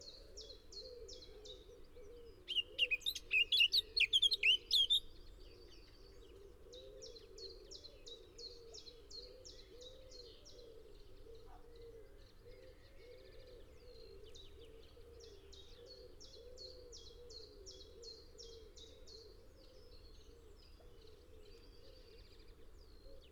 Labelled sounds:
Eurasian Blackcap (Sylvia atricapilla)
- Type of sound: song
- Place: Ryedale District (near Helperthorpe), North Yorkshire, England, United Kingdom
- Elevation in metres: 80
- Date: 2016-07-06 04:47
- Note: Blackcap song ... not filtered ... parabolic